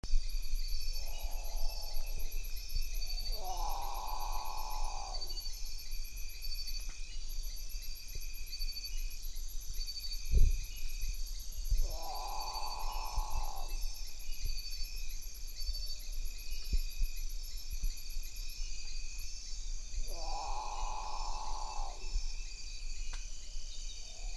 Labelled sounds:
Great Potoo (Nyctibius grandis)
- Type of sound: song
- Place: Careiro, Amazonas, Brazil
- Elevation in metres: 40
- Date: 2010-11-24 19:00